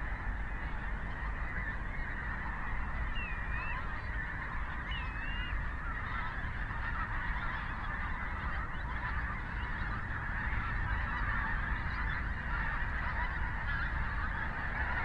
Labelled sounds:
Pink-footed Goose (Anser brachyrhynchus)